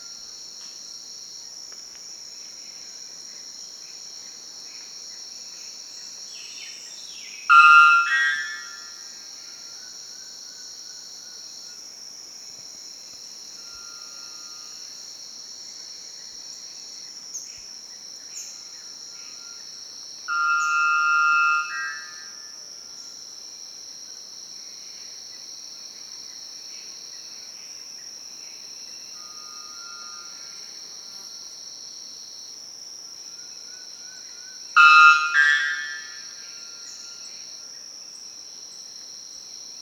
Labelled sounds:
White Bellbird (Procnias albus)
- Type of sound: song